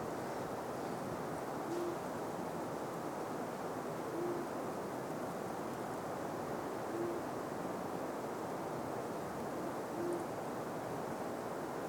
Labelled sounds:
Long-eared Owl (Asio otus)
- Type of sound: song